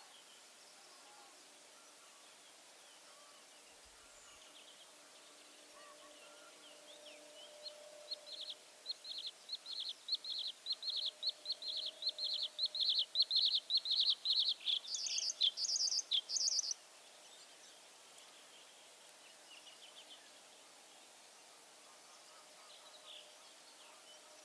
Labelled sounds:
Bluethroat (Luscinia svecica)
- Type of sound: song